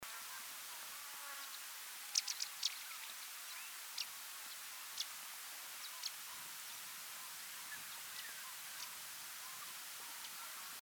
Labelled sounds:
Malindi Pipit (Anthus melindae)
- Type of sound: flight call
- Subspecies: melindae
- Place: northern Arabuko-Sokoke grass area, Malindi, Kilifi County (approx loc), Kenya
- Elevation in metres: 80
- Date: 2018-12-03 10:25